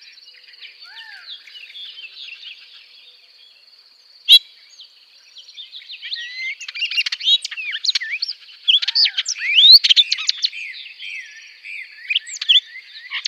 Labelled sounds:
Hooded Oriole (Icterus cucullatus)